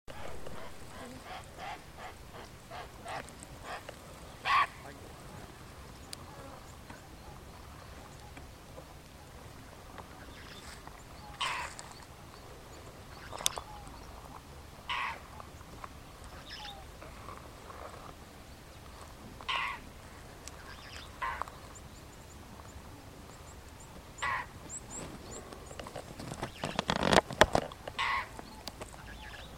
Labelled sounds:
Abyssinian Roller (Coracias abyssinicus)
- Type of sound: call, flight call
- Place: Tono Dam, Ghana
- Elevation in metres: 180
- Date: 2014-04-04 09:00
- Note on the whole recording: This bird was in the rolling display at the start of the cut, then landed and carried on calling for some time